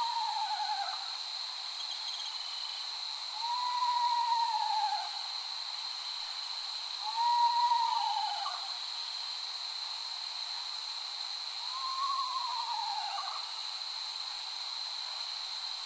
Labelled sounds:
Eastern Screech Owl (Megascops asio)
- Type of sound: song